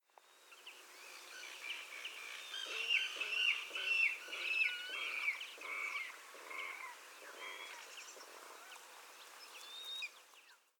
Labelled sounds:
Water Rail (Rallus aquaticus)
- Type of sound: call
- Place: Werkendam, Werkendam, Noord-Brabant, Netherlands
- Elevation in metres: 0
- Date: 2017-07-13 09:30
- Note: highpasfilter, fader vogel roepend vanuit rietkraag